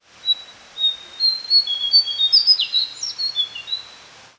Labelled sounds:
Lesser Shortwing (Brachypteryx leucophris)
- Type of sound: song
- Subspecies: leucophris
- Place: Cisarua, Bogor Regency, West Java, Indonesia
- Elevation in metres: 1300
- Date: 2023-07-22 17:00